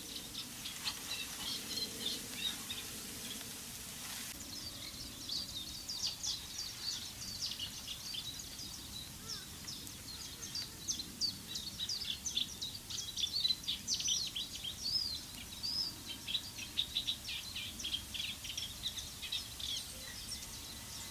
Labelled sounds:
African Reed Warbler (Acrocephalus baeticatus)
- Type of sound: song